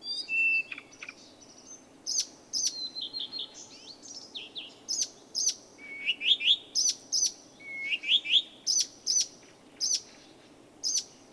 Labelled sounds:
Blyth's Reed Warbler (Acrocephalus dumetorum)